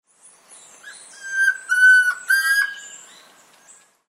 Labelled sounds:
Chestnut-crowned Antpitta (Grallaria ruficapilla)
- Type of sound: song
- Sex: female
- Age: adult
- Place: Reserva Rio Blanco, Aguas de Manizales, Manizales, Colombia
- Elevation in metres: 2600
- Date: 2019-11-02 08:00